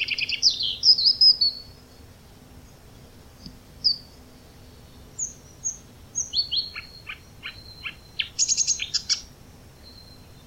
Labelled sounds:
Marsh Warbler (Acrocephalus palustris)
- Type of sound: song